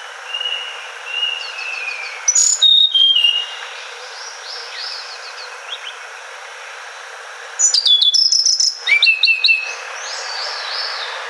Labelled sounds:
Hainan Blue Flycatcher (Cyornis hainanus)
- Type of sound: song